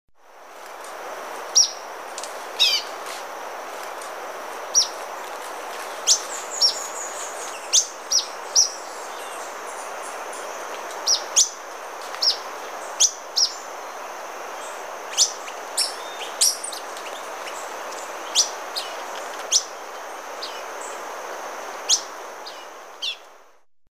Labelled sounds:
Orange-bellied Euphonia (Euphonia xanthogaster)
- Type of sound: call, calls
- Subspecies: quitensis
- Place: Pichincha: Mindo area, Ecuador
- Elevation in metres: 1600